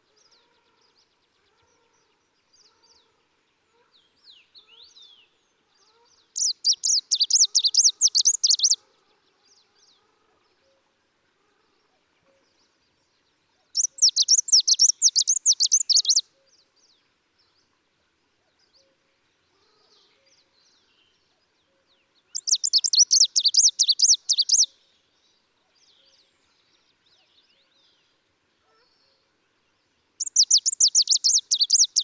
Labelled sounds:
Greenish Warbler (Phylloscopus trochiloides)
- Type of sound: song